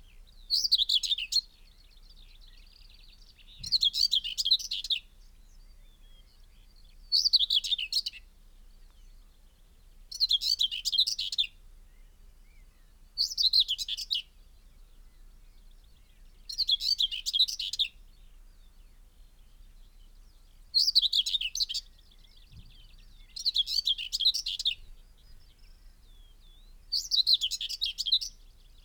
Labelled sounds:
Common Whitethroat (Curruca communis)
- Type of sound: song